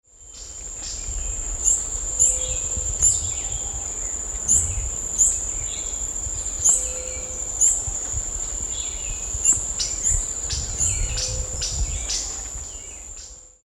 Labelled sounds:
Dusky-faced Tanager (Mitrospingus cassinii)
- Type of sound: call
- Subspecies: cassinii
- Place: Esmeraldas: Playa de Oro, village and vicinity, Río Santiago, Ecuador
- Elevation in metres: 60